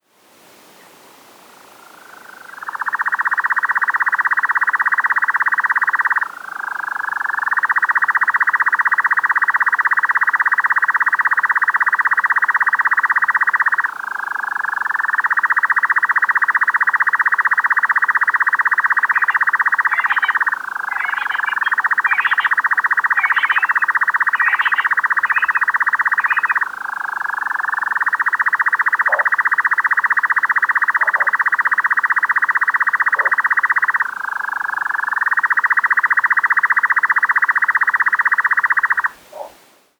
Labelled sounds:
Square-tailed Nightjar (Caprimulgus fossii)
- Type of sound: call
- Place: Mopane Bush Camp, South Africa
- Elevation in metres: 550
- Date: 2018-09-04 05:39
- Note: Bird calling next to watering hole in front of Mopane Bush Lodge. Background call from Natal Spurfowl and alarm calls from Kudu. Amplification Peak -3.0dB, Noise Reduction 12dB, High Pass Filter 300hz 12dB